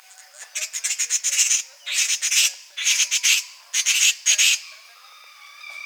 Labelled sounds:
Band-backed Wren (Campylorhynchus zonatus)
- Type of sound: call
- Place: Benito Juárez, Catemaco, Veracruz, Mexico
- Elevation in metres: 440
- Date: 2021-01-09 07:00